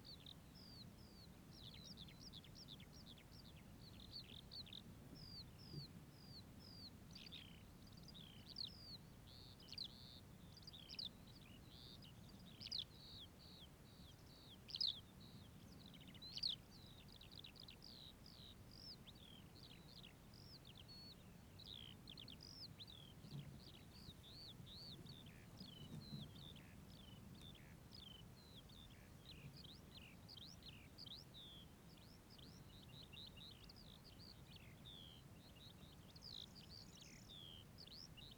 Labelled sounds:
Eurasian Skylark (Alauda arvensis)
- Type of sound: song